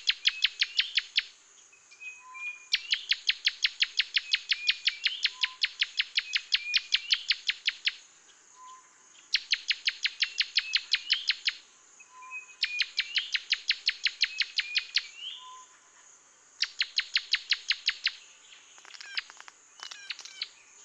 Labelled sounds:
Grey-backed Camaroptera (Camaroptera brevicaudata)